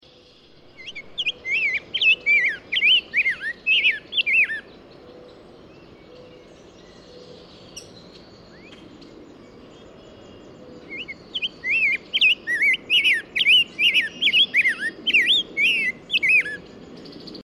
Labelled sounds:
Rose-breasted Grosbeak (Pheucticus ludovicianus)
- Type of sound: song
- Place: Pelee (near Leamington), Essex County, Ontario, Canada
- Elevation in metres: 180
- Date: 2019-05-14 13:00